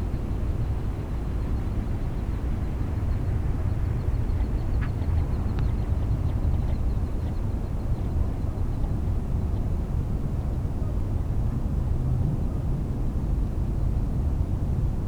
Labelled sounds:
Northern Shoveler (Spatula clypeata)
- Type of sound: nocturnal flight call
- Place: Fléron, Liège, Wallonie, Belgium
- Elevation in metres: 200
- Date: 2024-03-21 01:06